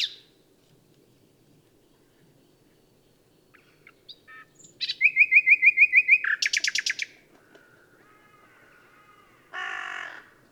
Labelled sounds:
Common Nightingale (Luscinia megarhynchos)
- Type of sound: song